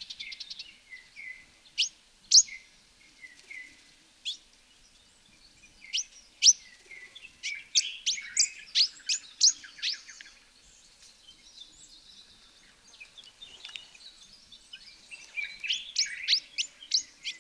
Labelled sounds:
Pin-tailed Whydah (Vidua macroura)
- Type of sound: song